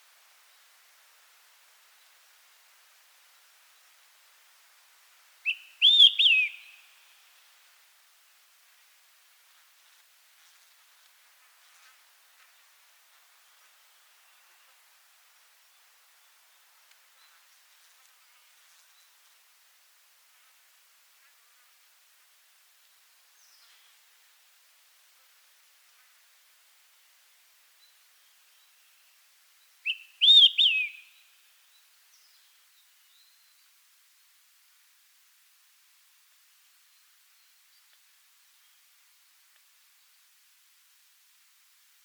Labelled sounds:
Olive-sided Flycatcher (Contopus cooperi)
- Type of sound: song